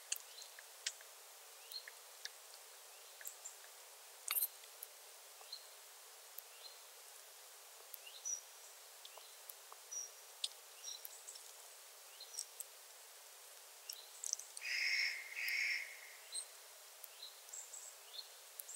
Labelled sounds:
Spotted Nutcracker (Nucifraga caryocatactes)
- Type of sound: call